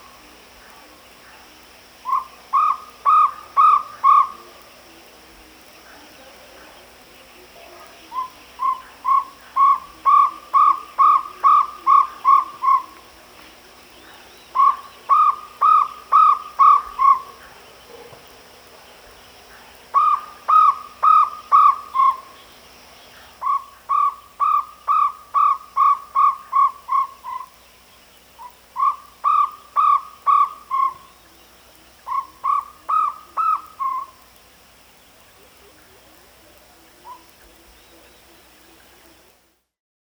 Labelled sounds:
Jungle Owlet (Glaucidium radiatum)
- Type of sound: song